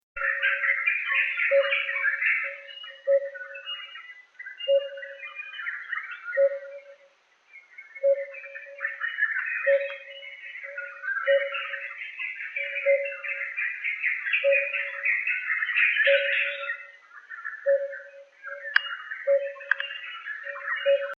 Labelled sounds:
Yellow-billed Barbet (Trachyphonus purpuratus)
- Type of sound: call
- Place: Semuliki Forest NP, Uganda
- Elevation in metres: 715
- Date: 2010-08-08 09:30